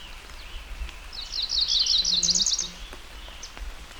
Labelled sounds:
Cerulean Warbler (Setophaga cerulea)
- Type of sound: song
- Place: Shawnee State Forest, Scioto County, Ohio, United States
- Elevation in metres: 180
- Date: 2018-05-05 07:40